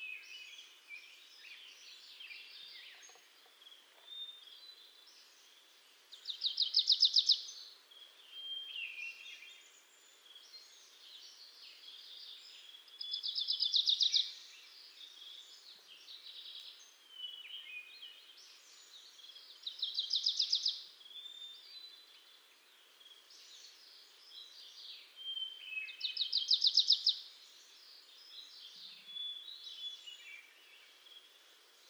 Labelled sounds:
Grace's Warbler (Setophaga graciae)
- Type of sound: song